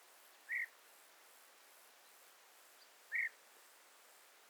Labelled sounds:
European Bee-eater (Merops apiaster)
- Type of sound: flight call
- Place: Głogów, Lower Silesian Voivodeship, Poland
- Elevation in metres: 130
- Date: 2020-08-07 11:10